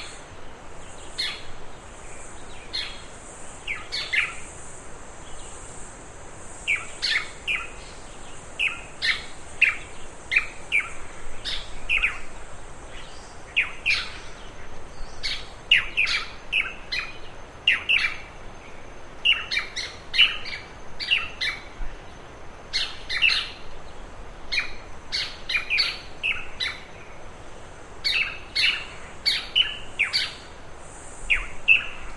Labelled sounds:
Blue Manakin (Chiroxiphia caudata)
- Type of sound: call